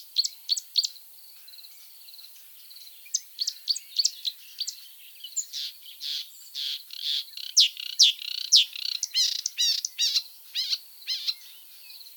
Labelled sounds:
Marsh Warbler (Acrocephalus palustris)
- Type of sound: song